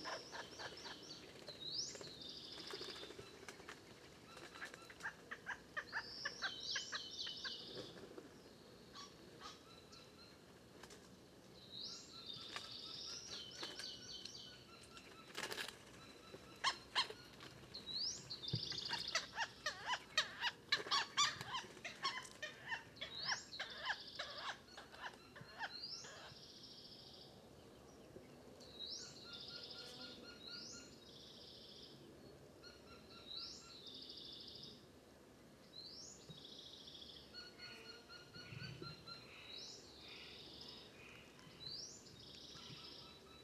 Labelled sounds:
Gila Woodpecker (Melanerpes uropygialis)